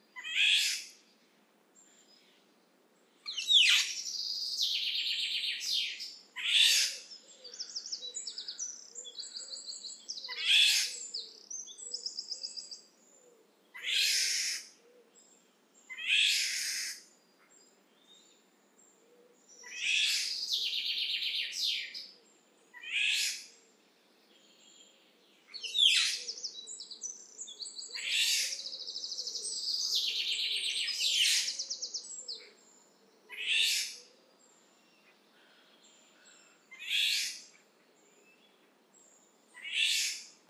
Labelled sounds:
Eurasian Golden Oriole (Oriolus oriolus)
- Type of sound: call